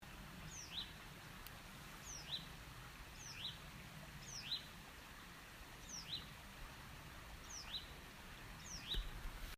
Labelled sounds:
Hutton's Vireo (Vireo huttoni)
- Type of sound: song
- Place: Vultee arch trail - Near Sedona, United States
- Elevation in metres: 1650
- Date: 2017-03-12 11:00